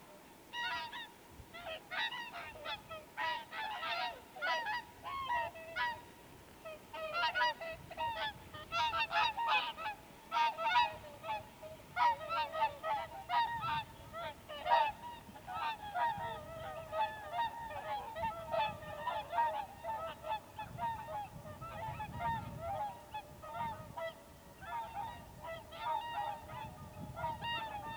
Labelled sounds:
Whooper Swan (Cygnus cygnus)
- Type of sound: flight call